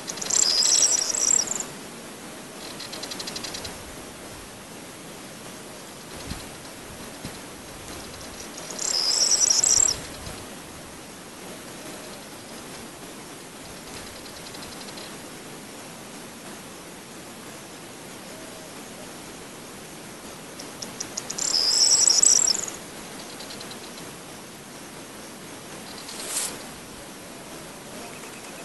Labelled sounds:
Corn Bunting (Emberiza calandra)